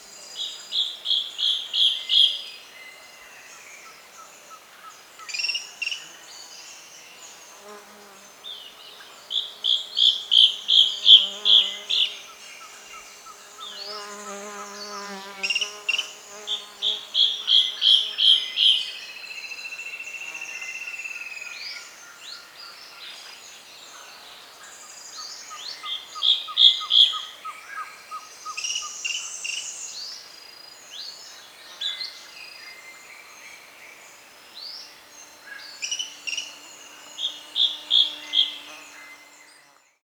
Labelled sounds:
Black-billed Scythebill (Campylorhamphus falcularius)
- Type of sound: song